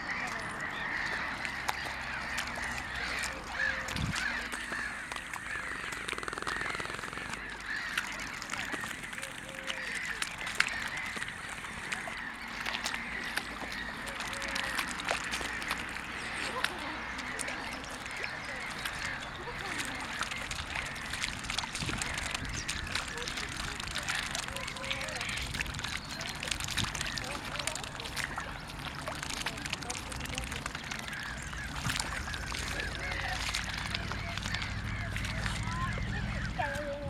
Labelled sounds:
Mute Swan (Cygnus olor)
- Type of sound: call